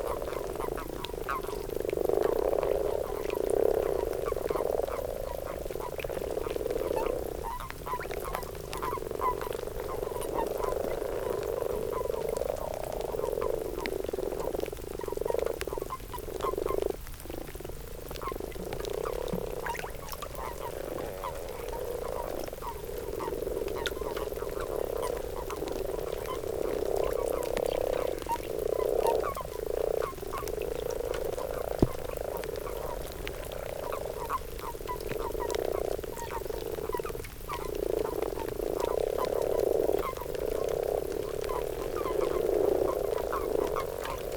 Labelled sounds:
Common Frog (Rana temporaria)
- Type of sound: advertisement call